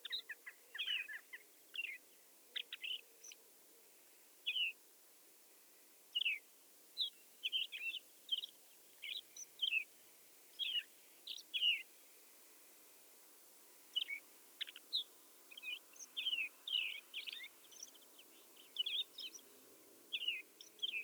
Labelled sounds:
Lapland Longspur (Calcarius lapponicus)